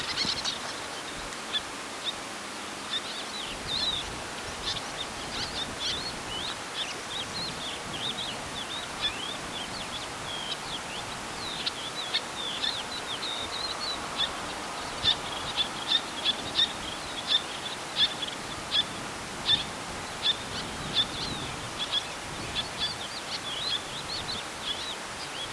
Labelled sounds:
Little Tern (Sternula albifrons)
- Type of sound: flight call
- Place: Cabanas de Tavira (near Cabanas), Tavira, Faro, Portugal
- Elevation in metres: 0
- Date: 2019-05-04 11:25